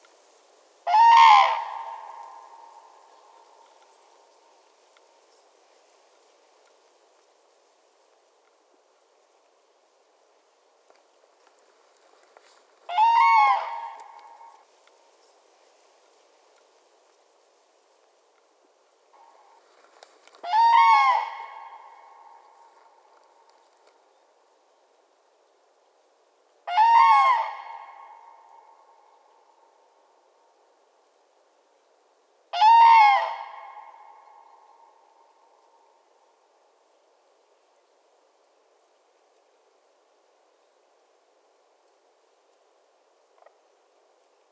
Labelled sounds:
Common Crane (Grus grus)
- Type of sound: song
- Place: Włodawa, włodawski, lubelskie, Poland
- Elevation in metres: 170
- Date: 2019-03-19 09:00